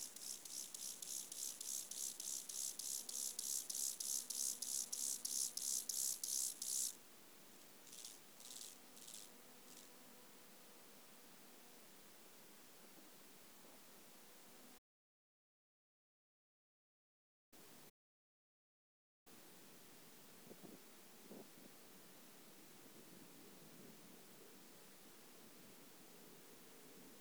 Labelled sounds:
Chorthippus mollis
- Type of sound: calling song